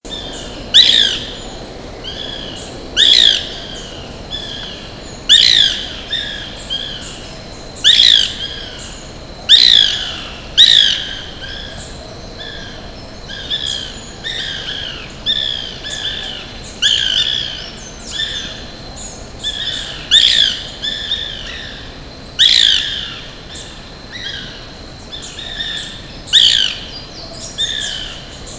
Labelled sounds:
White Woodpecker (Melanerpes candidus)
- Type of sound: call
- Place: Serra da Cantareira State Park. São Paulo, Brazil
- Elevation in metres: 800